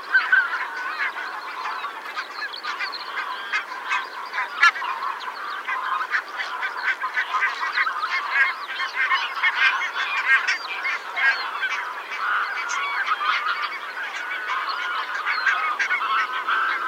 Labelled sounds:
Barnacle Goose (Branta leucopsis)